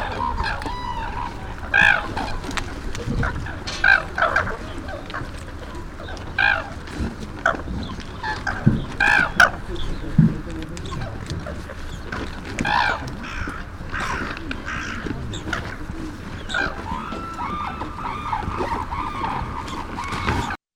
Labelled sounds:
Red-crowned Crane (Grus japonensis)
- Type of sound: call